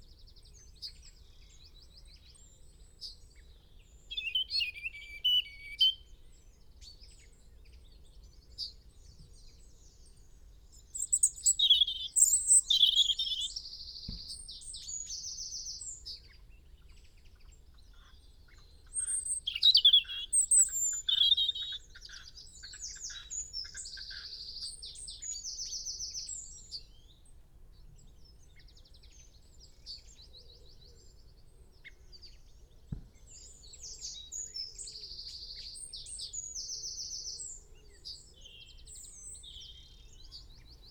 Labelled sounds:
European Robin (Erithacus rubecula)
- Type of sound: song